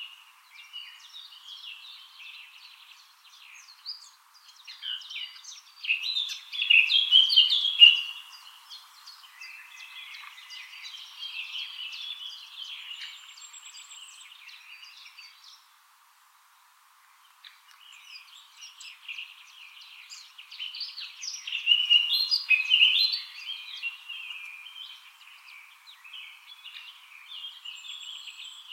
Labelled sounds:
Eurasian Blackcap (Sylvia atricapilla)
- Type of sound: song